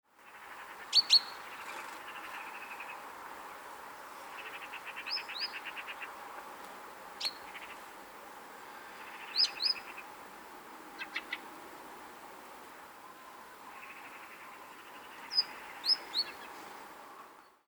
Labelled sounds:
Great Tit (Parus major)
- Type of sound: call, imitation
- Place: Mława (near Mlawa), Mława County, Masovian Voivodeship, Poland
- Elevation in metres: 140
- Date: 2012-12-18 14:00